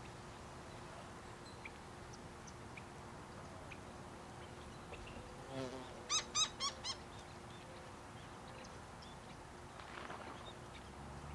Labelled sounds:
Gila Woodpecker (Melanerpes uropygialis)